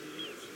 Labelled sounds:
Little Ringed Plover (Charadrius dubius)
- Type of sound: nocturnal flight call
- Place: Montpellier, Hérault, Languedoc-Roussillon, France
- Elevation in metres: 50
- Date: 2020-03-28 23:50